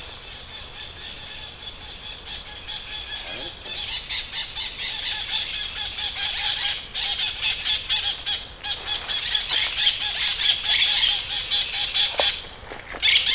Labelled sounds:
Hispaniolan Parakeet (Psittacara chloropterus)
- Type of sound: call
- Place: Cachote, Barahona, Dominican Republic
- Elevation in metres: 1200
- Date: 2013-10-31 11:50
- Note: Hispaniolan parakeets seen in an area with broadleaf forest at the edge of a small field. They were flying by when I made the recording. At least one background species is audible but I don't know what it was. Equipment: Olympus LS-10 equipped with a Sennheiser MKE-400 short shotgun microphone. Modifications: cropped at both ends and amplified by a factor of two